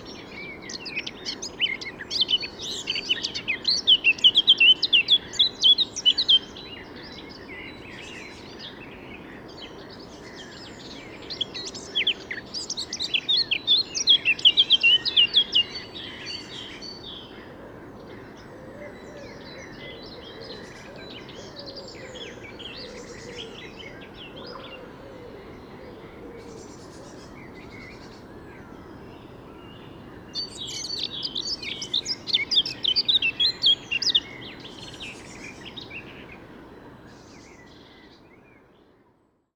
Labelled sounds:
Garden Warbler (Sylvia borin)
- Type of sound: song